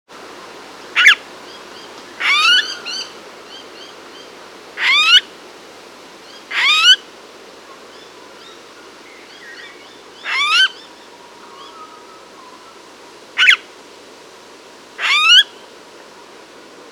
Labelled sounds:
Blue-faced Honeyeater (Entomyzon cyanotis)
- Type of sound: Call
- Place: near Deniliquin, Australia
- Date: 2011-12-19 11:35